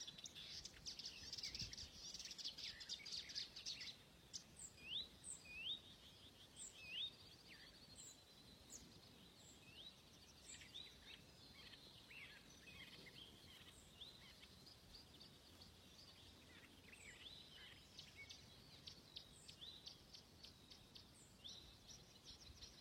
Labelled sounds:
Marsh Warbler (Acrocephalus palustris)
- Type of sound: song